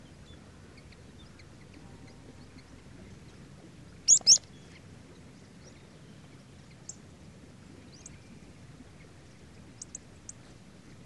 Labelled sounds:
Meadow Pipit (Anthus pratensis)
- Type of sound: flight call
- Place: Derrynafinnia, County Cork, Ireland
- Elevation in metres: 0
- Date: 2022-09-28 07:30